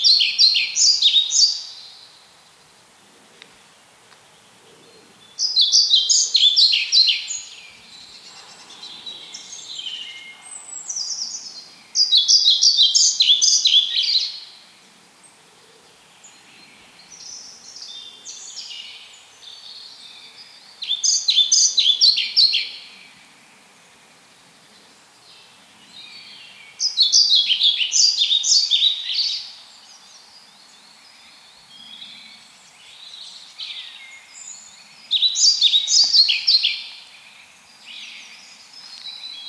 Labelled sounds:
European Pied Flycatcher (Ficedula hypoleuca)
- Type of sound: song